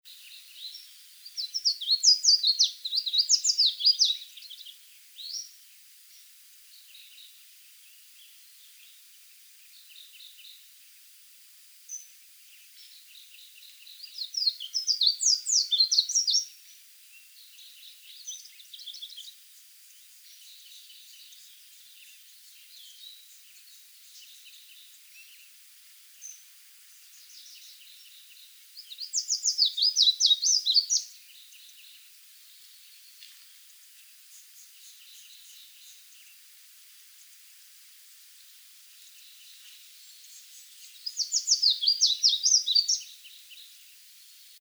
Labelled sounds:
Red-faced Warbler (Cardellina rubrifrons)
- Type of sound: song
- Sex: male
- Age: adult
- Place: Heliograph Peak, Pinaleno Mtns, Graham County, Arizona, United States
- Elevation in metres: 2700
- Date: 2013-06-28 10:37